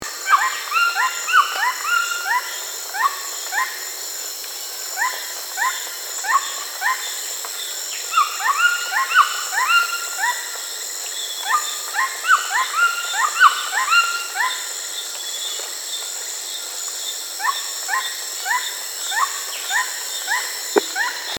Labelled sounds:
White-throated Toucan (Ramphastos tucanus)
- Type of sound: song
- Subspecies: cuvieri
- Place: Yasuní Research Station, Parque Nacional Yasuní, Orellana, Ecuador
- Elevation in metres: 280
- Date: 2008-01-05 13:00